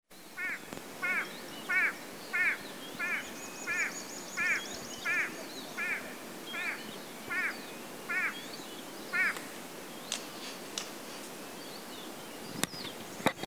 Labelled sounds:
White-bellied Go-away-bird (Crinifer leucogaster)
- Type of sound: call
- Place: Maasai Steppe, Tanzania
- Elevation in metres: 760
- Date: 2010-11-18 07:00